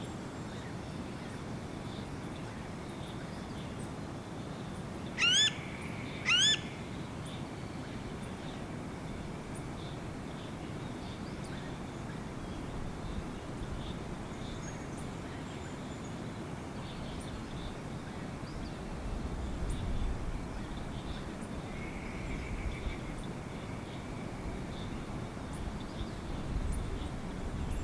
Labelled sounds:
Crimson-mantled Woodpecker (Colaptes rivolii)